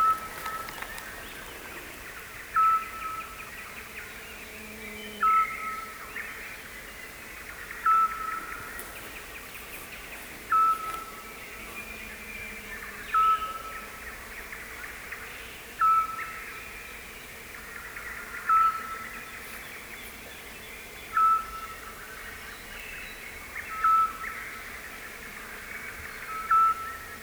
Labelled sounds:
Eurasian Scops Owl (Otus scops)
- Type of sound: song